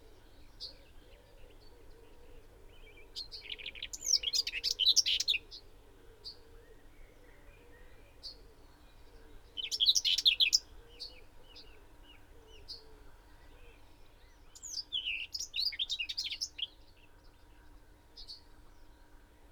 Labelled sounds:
Common Whitethroat (Curruca communis)
- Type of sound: song